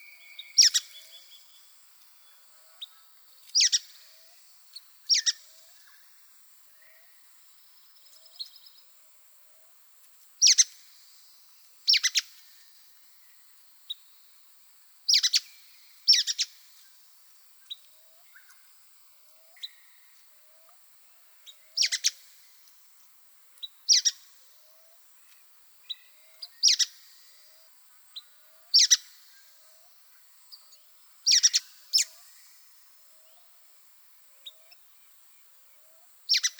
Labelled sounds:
Brown-headed Nuthatch (Sitta pusilla)